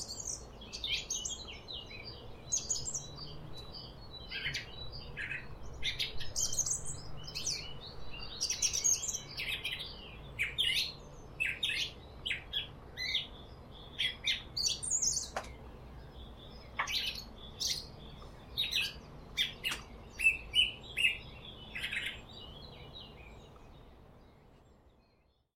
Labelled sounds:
Song Thrush (Turdus philomelos)
- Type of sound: song